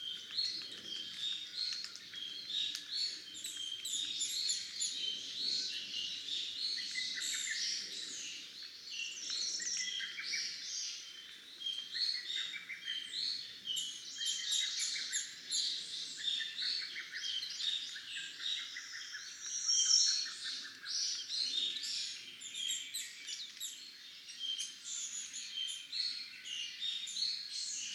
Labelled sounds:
Japanese Pygmy Woodpecker (Yungipicus kizuki)
- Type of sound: call